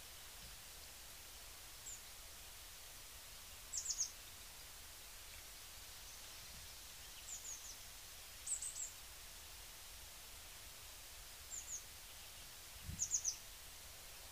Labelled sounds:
Eurasian Blue Tit (Cyanistes caeruleus)